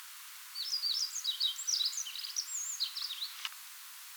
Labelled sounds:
Olive-backed Pipit (Anthus hodgsoni)
- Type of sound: song
- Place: Rechka Mishiha village at Baikal Ringing Station, Tankhoy, Irkutsk, Russian Federation
- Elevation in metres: 461
- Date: 2018-05-26 06:25